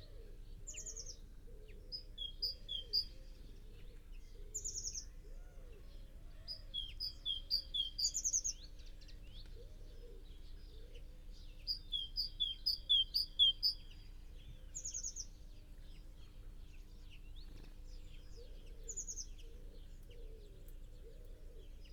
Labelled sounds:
Great Tit (Parus major)
- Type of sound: call